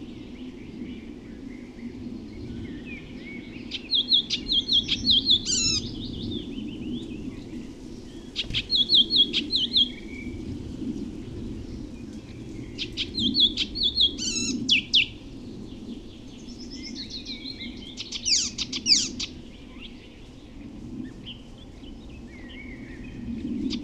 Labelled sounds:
Icterine Warbler (Hippolais icterina)
- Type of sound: song